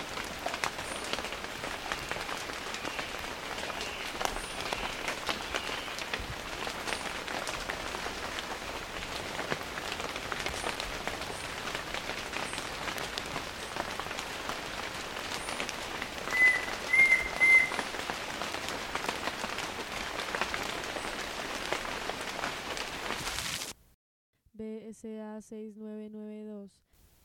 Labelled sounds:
White-bellied Antpitta (Grallaria hypoleuca)